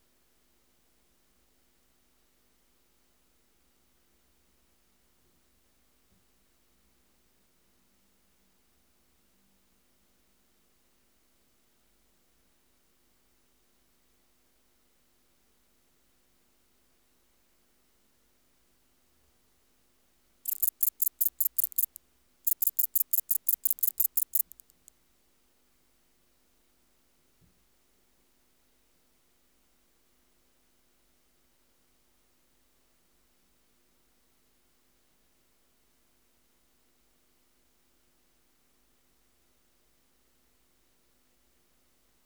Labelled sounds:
Sepia Bush-cricket (Sepiana sepium)
- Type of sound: calling song